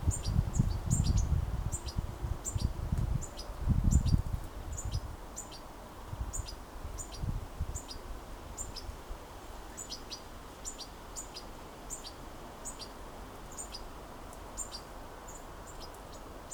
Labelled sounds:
European Goldfinch (Carduelis carduelis)